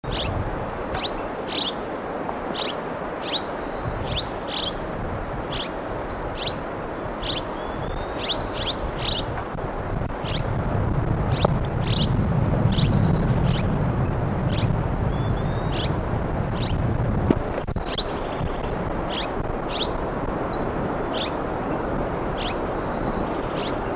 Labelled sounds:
Southern Rough-winged Swallow (Stelgidopteryx ruficollis)
- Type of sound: call
- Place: Calilegua NP, Jujuy, Argentina
- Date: 1997-02-10